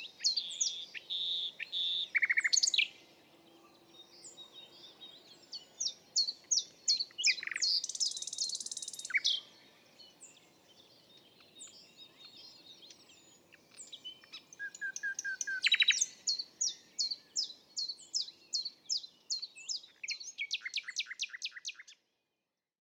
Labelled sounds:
Common Nightingale (Luscinia megarhynchos)
- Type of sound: song